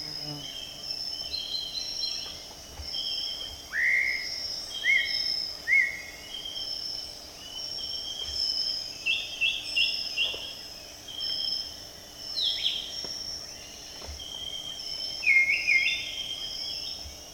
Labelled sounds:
Lawrence's Thrush (Turdus lawrencii)